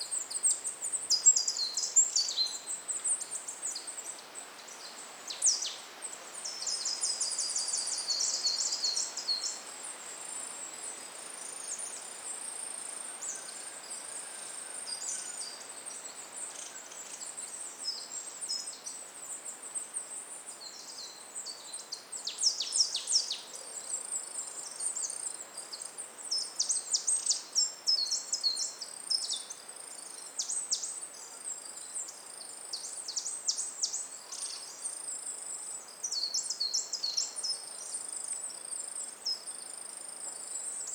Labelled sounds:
Coal Tit (Periparus ater)